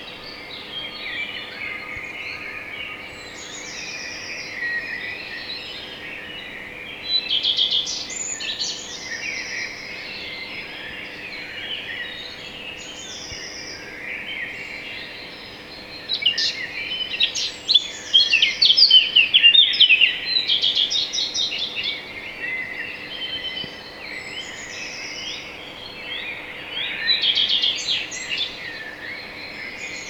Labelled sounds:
Common Redstart (Phoenicurus phoenicurus)